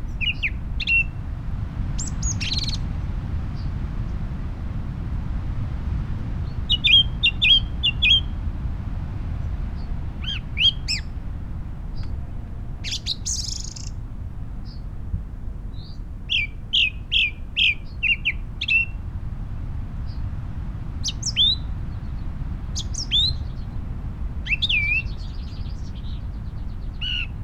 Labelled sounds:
Song Thrush (Turdus philomelos)
- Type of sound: song